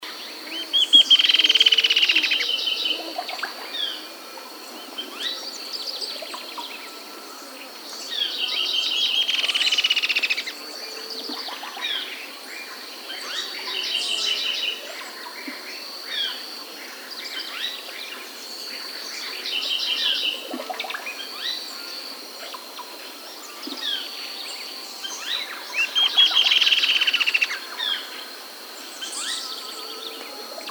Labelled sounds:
Creamy-bellied Antwren (Herpsilochmus motacilloides)
- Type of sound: song
- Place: Villa Rica area, Pasco, Peru
- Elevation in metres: 1500
- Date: 2008-05-05 08:42
- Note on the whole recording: Male, responding to playback. In a shade coffee plantantion